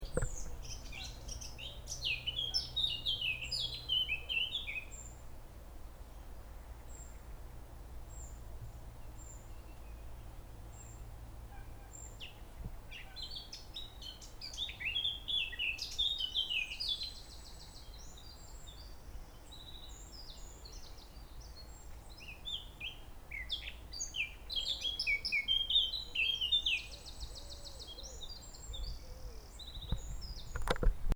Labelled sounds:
Eurasian Blackcap (Sylvia atricapilla)
- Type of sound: song
- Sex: male
- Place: Great Britain (near Egleton), Rutland, England, United Kingdom
- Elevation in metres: 90
- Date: 2019-07-08 09:00
- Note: Song from bird at woodland edge